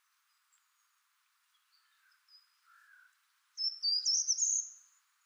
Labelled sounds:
Short-toed Treecreeper (Certhia brachydactyla)
- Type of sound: song
- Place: Dahme-Spreewald (near Heidesee), Brandenburg, Germany
- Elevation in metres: 40
- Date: 2024-02-22 13:21